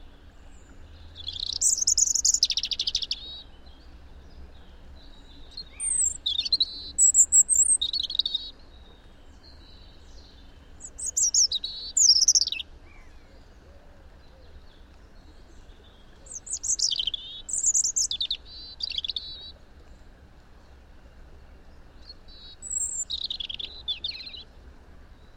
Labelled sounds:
European Robin (Erithacus rubecula)
- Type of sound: song
- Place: Les Arcades, Nort-sur-Erdre, Loire-Atlantique, Pays de la Loire, France
- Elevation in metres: 20
- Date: 2016-01-08 09:00